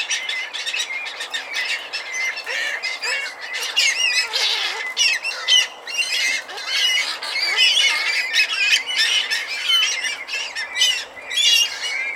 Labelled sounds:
Western Cattle Egret (Bubulcus ibis)
- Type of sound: begging call